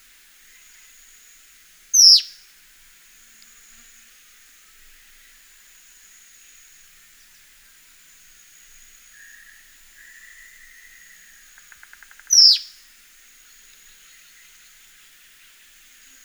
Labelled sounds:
Greenish Elaenia (Myiopagis viridicata)
- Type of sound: canto